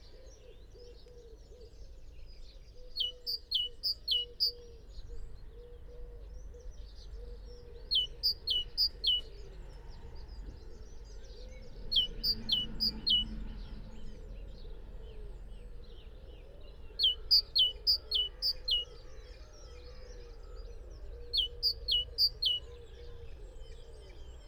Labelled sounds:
Great Tit (Parus major)
- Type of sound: song